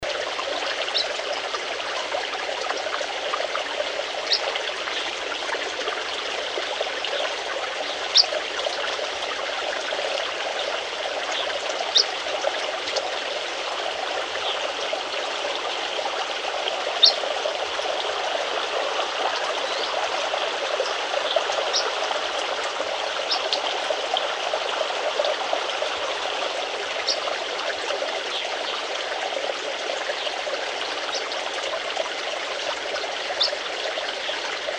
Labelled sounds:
Green-crowned Warbler (Phylloscopus burkii)
- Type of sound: call
- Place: Lamperi Royal Botanical Park, Bhutan
- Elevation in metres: 2800
- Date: 2019-11-09 11:40
- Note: Bird not seen well, only with short glimpses, obviously in the Seicercus group, and initially noted down as "Whistler's W" for no solid reason. Bird in low and dense vegetation along and over a small creek. No more than 1m above ground level. Based on comparison of calls available here at XC between burkii and whistleri, and marking the similarity with especially XC472906 and XC459114, I now think that ID as burkii is warranted. This simply is not the double note call type of whistleri